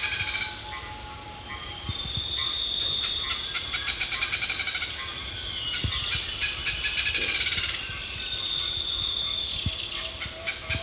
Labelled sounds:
Lineated Foliage-gleaner (Syndactyla subalaris)
- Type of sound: song